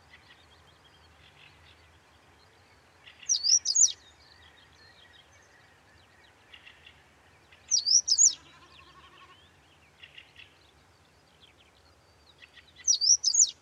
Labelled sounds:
Citrine Wagtail (Motacilla citreola)
- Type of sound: song